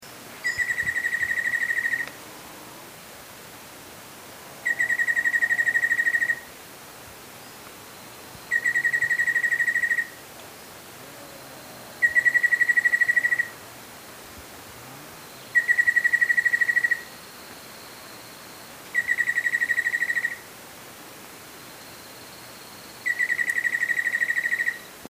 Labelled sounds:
Chestnut Antpitta (Grallaria blakei)
- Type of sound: song
- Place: Paty Trail, Huanuco dept., Peru
- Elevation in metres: 1800
- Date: 2013-10-24 09:30